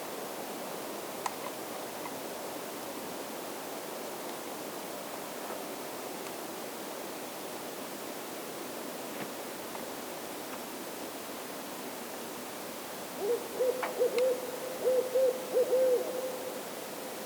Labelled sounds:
Barred Owl (Strix varia)
- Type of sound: song